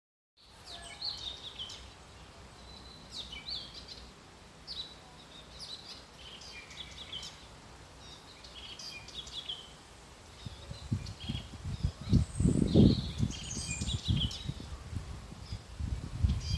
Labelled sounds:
Eurasian Blackcap (Sylvia atricapilla)
- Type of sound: song, seductive song in the presence of a female blackcap
- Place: Geffen, Oss, Noord-Brabant, Netherlands
- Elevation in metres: 20
- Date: 2021-06-02 13:14